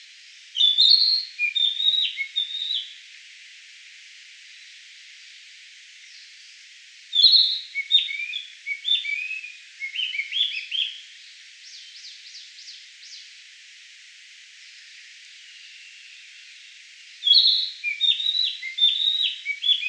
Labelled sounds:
Narcissus Flycatcher (Ficedula narcissina)
- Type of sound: song
- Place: Kushiro-shi, Hokkaidō, Japan
- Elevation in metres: 20
- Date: 2018-06-12 07:00
- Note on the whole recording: HiPass >1500 Hz NR=8db